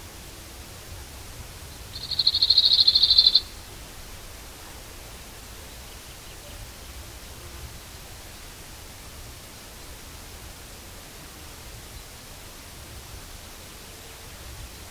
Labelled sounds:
Cirl Bunting (Emberiza cirlus)
- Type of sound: song